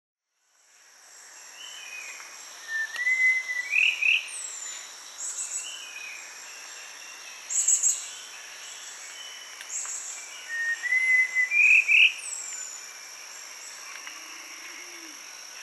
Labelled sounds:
Spot-winged Thrush (Geokichla spiloptera)